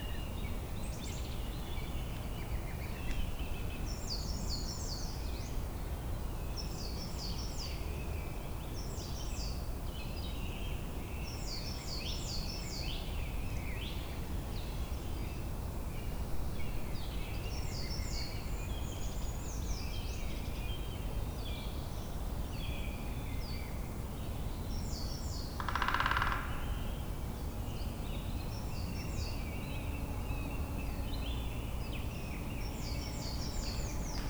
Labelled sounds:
Great Spotted Woodpecker (Dendrocopos major)